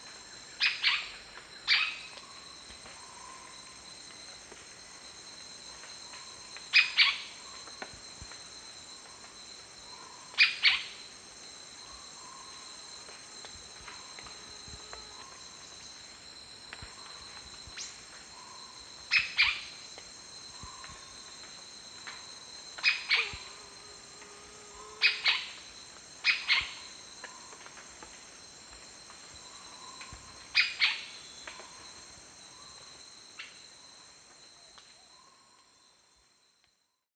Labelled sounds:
Olive-backed Foliage-gleaner (Automolus infuscatus)
- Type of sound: song